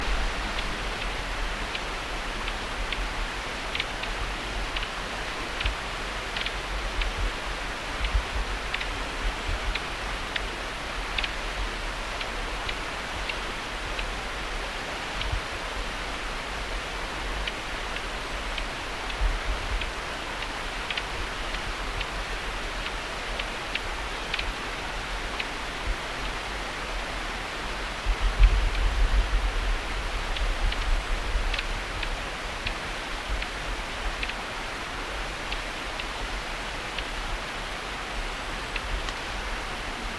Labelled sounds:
Pale-throated Wren-Babbler (Spelaeornis kinneari)
- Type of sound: call
- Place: Tonkin; Fansipan Mts., near Sapa, O Qui Ho, Vietnam
- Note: Previously published on AVoCet as AV5606. Certainty: slightly less than 100%. ID determined by: not specifically indicated; recordist normally sees birds recorded and indicates if any question. GPS: estimate from Google Earth. Recorded October 19-22, 1997